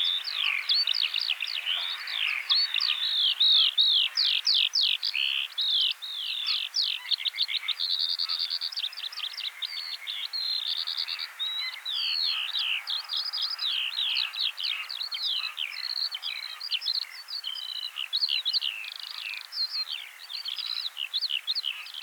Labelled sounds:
Eurasian Skylark (Alauda arvensis)
- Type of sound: song